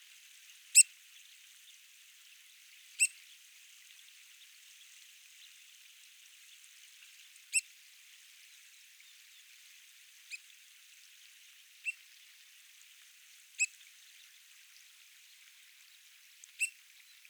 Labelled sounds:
American Oystercatcher (Haematopus palliatus)
- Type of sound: alarm call, call
- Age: adult
- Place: Topolobampo, Ahome, Sinaloa, Mexico
- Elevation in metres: 40
- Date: 2020-03-02 08:30